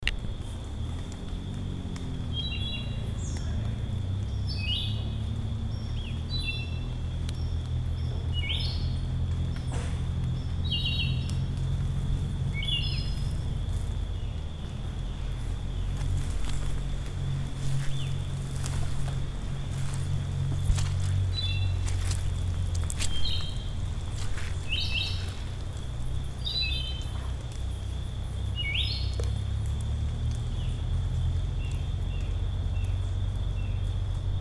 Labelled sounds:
Andean Solitaire (Myadestes ralloides)
- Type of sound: song
- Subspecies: candelae
- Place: SFF Otun-Quimbaya, Risaralda, Colombia
- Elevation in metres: 1900
- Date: 2018-03-29 16:56